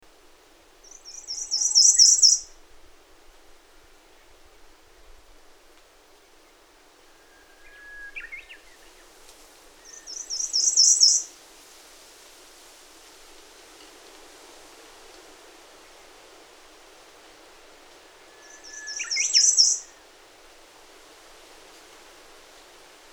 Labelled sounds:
Ijima's Leaf Warbler (Phylloscopus ijimae)
- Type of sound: song
- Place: Snapper guesthouse, Miyake-jima, Tokyo, Japan
- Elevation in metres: 60
- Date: 2012-06-18 05:50
- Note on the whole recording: In a small wood amongst dense scrub and bamboo. Same individual as XC155765